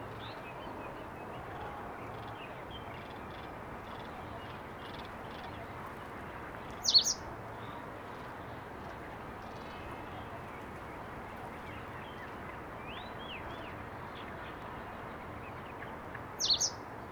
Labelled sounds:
White Wagtail (Motacilla alba)
- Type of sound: call